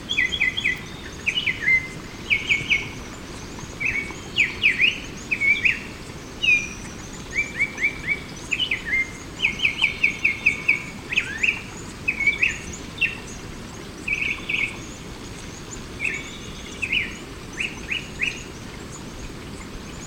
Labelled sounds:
Chestnut-bellied Thrush (Turdus fulviventris)
- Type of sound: song